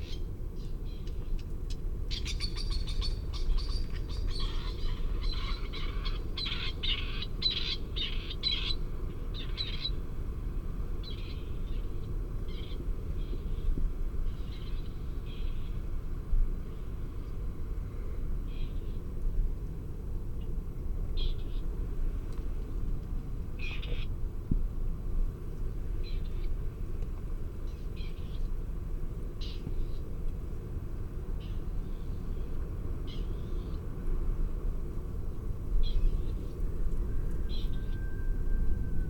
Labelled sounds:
Grey Partridge (Perdix perdix)
- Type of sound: call